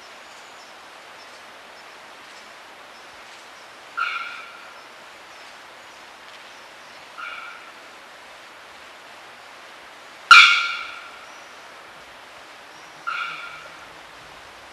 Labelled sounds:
Bearded Bellbird (Procnias averano)